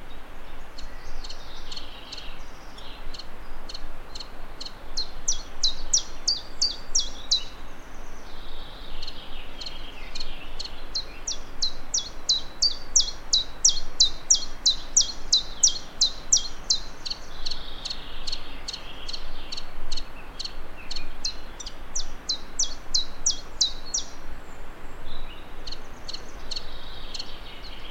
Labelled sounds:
Common Chiffchaff (Phylloscopus collybita)
- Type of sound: song